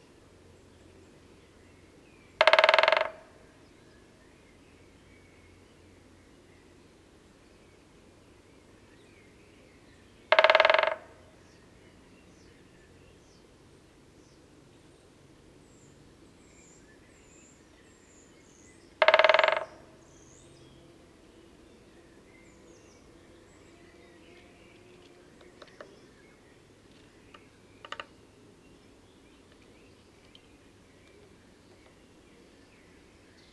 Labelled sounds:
Great Spotted Woodpecker (Dendrocopos major)
- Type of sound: drumming